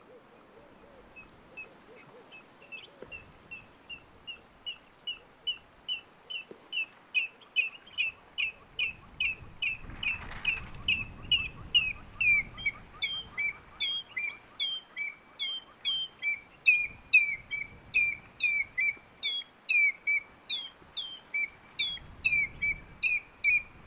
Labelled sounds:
African Grey Hornbill (Lophoceros nasutus)
- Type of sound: song
- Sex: male
- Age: adult
- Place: Kataba1 (near Abéné), Bignona, Ziguinchor Region, Senegal
- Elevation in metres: 0
- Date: 2023-12-10 10:00
- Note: Displaying on the top a tree, very well seen. Not edited record